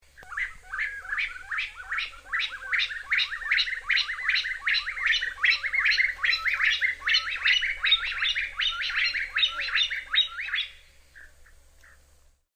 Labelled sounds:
Stone Partridge (Ptilopachus petrosus)
- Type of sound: call
- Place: Mole National Park, Ghana
- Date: 2022-03-15 19:00